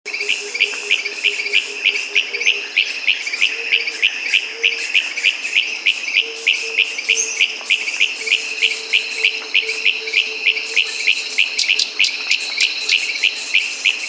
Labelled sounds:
Grey Apalis (Apalis cinerea)
- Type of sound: song
- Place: Obudu Cattle Ranch Nature Reserve, Cross River., Nigeria
- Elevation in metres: 1600
- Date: 2015-04-11 09:20